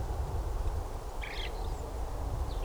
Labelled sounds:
Eurasian Skylark (Alauda arvensis)
- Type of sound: flight call
- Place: Hov, Uppsala, Uppsala län, Sweden
- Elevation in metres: 30
- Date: 2023-04-03 12:29